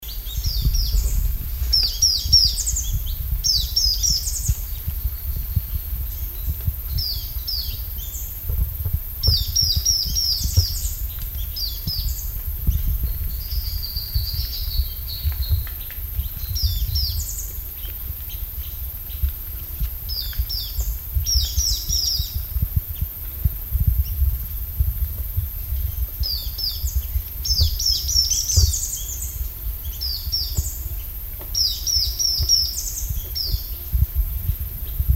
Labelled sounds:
Cherry-throated Tanager (Nemosia rourei)
- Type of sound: song
- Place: Reserva Biológica Augusto Ruschi, Santa Teresa, Espirito Santo, Brazil
- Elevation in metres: 800
- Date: 2013-05-09 15:54
- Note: A espécie se encontrava no dossel a aproximadamente 16 metros do solo na Floresta Ombrófila Densa Montana. Essa gravação foi obtida durante os trabalhos de campo de pesquisa da avifauna na Reserva Biológica Augusto Ruschi, de acordo com a Autorização SISBIO nº: 24975. Na ocasião a equipe era composta também por Werles Tragino Silva e Tomaz Dressendorfer de Novaes